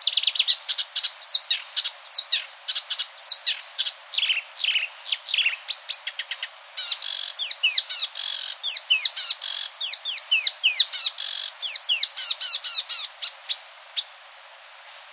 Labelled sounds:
Marsh Warbler (Acrocephalus palustris)